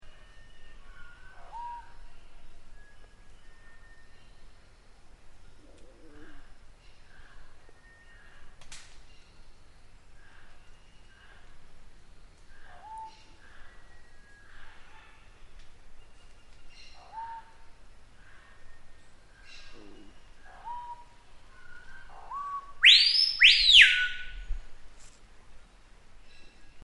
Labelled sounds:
Screaming Piha (Lipaugus vociferans)
- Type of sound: song
- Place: Estancia Bello Horizonte, 20 km N Puerto Maldonado, Madre de Dios, Peru
- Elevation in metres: 220
- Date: 2011-08-24 08:50
- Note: Quiet lead-in notes and explosive song from a close-by bird. Same bird as XC123333. Habitat is a forested bluff overlooking a marshy palm forest